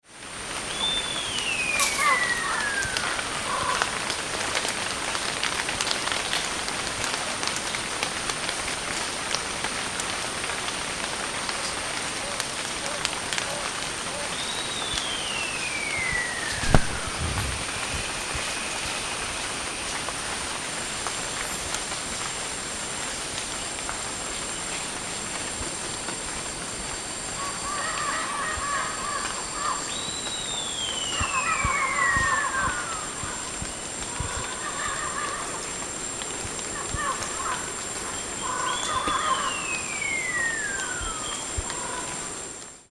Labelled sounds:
Wattled Curassow (Crax globulosa)
- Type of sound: song
- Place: Muyuna Lodge, Loreto, Peru
- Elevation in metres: 95
- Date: 2011-08-04 8:22
- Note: Not seen. Varzea forest